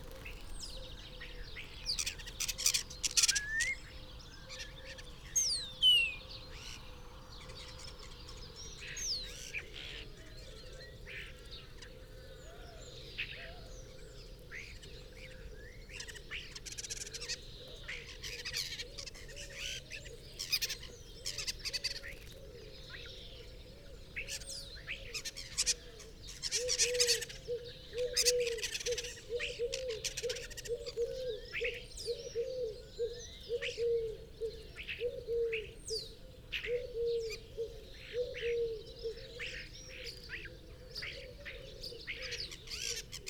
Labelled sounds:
Common Starling (Sturnus vulgaris)
- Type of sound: call, song
- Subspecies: vulgaris
- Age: adult
- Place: Ryedale District (near Helperthorpe), North Yorkshire, England, United Kingdom
- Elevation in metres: 80
- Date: 2021-03-20 07:03
- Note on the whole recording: Starling song ... call ... dpa 4060s in parabolic to MixPre3 ... not edited ... background noise